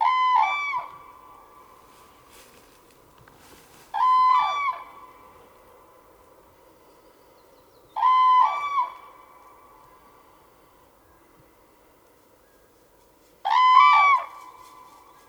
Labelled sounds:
Common Crane (Grus grus)